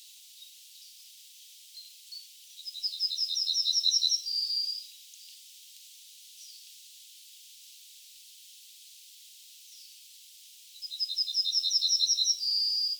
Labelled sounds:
Yellowhammer (Emberiza citrinella)
- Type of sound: song
- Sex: male
- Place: Gmina Białowieża (near Teremiski), hajnowski, podlaskie, Poland
- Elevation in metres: 150
- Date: 2016-07-16 10:30